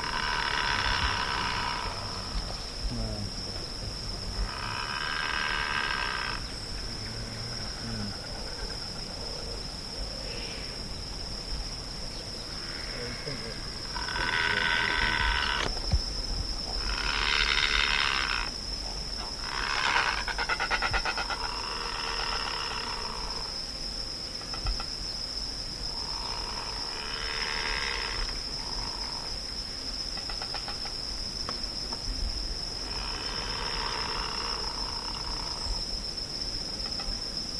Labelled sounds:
Red-footed Booby (Sula sula)
- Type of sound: call